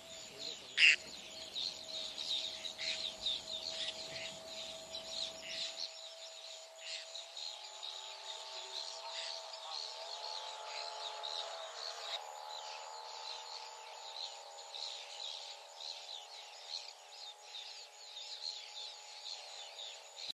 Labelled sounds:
Whiskered Tern (Chlidonias hybrida)